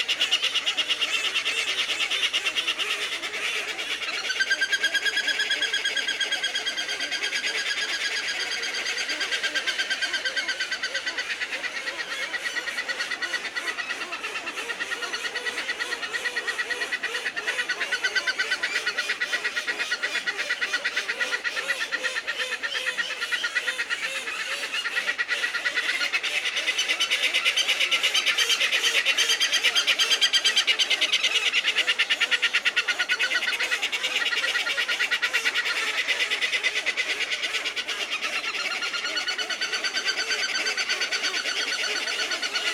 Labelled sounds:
Westland Petrel (Procellaria westlandica)